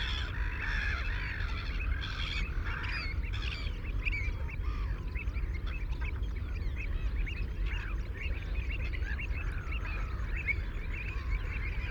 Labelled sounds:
Pied Avocet (Recurvirostra avosetta)